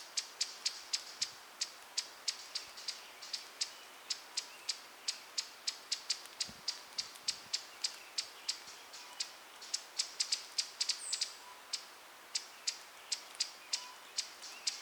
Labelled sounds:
Pale Thrush (Turdus pallidus)